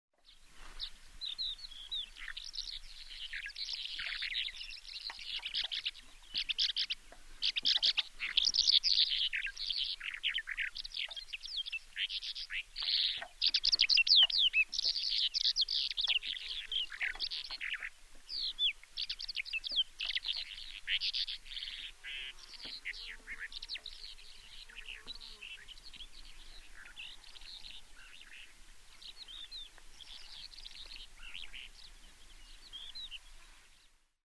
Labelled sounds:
Bimaculated Lark (Melanocorypha bimaculata)
- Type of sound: song
- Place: Almaty region, Kazakhstan
- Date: 2023-05-26 12:15